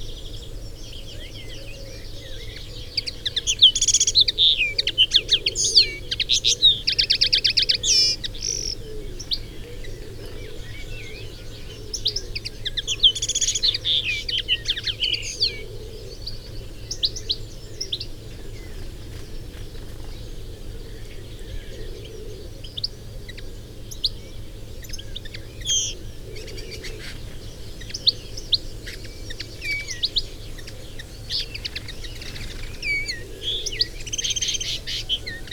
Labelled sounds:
Common Linnet (Linaria cannabina)
- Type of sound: song